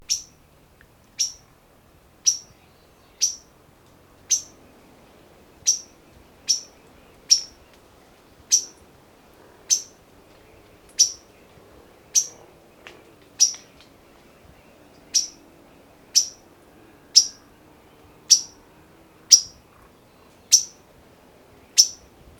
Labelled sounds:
Northern Waterthrush (Parkesia noveboracensis)
- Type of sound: call
- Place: Sonora, Mexico
- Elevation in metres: 0
- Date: 2013-03-17 09:30
- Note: Bird was vocalizing from Red Mangroves just above the water at Estero Santa Rosa